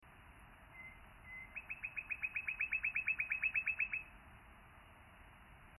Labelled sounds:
Sepia-brown Wren (Cinnycerthia olivascens)
- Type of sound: song
- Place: La Cruz, vía Isnos-Paletará (Km 84), Colombia
- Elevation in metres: 2500
- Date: 2017-09-30 06:00
- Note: On the ground or perching on low branches, not seen because high grass and dense vegetation. Maybe a nightjar? I've seen Uropsalys segmentata at the same place